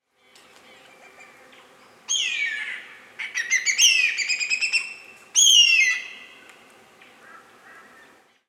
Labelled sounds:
Whistling Kite (Haliastur sphenurus)
- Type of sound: song
- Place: Mango Lagoon, Oyala-Thumotang NP, Queensland, Australia
- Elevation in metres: 80
- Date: 2018-08-31 08:00